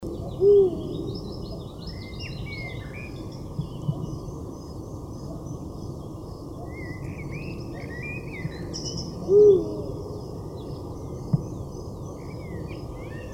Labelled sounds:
Eurasian Eagle-Owl (Bubo bubo)
- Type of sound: song
- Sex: male
- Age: adult
- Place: Hamert, Looierheide, Wellerlooi, Bergen, Limburg, Netherlands
- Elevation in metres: 20
- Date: 2020-05-09 22:00